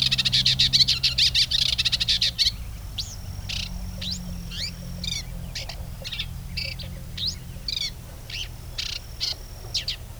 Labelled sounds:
Sykes's Warbler (Iduna rama)
- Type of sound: song